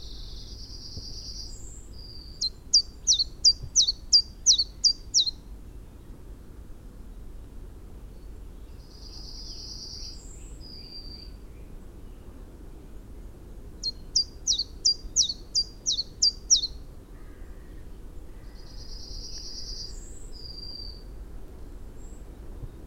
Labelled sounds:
Common Chiffchaff (Phylloscopus collybita)
- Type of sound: song